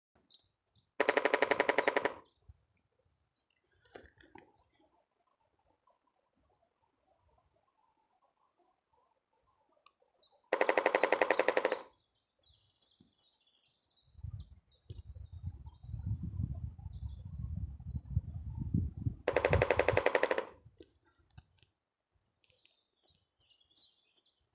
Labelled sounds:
Eurasian Three-toed Woodpecker (Picoides tridactylus)
- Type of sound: drumming
- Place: Izvoare, Zetea, Harghita County, Romania
- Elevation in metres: 1615
- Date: 2022-05-22 12:35